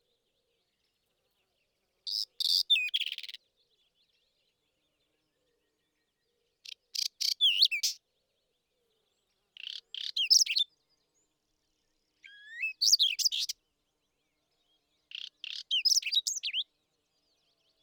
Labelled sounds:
Whinchat (Saxicola rubetra)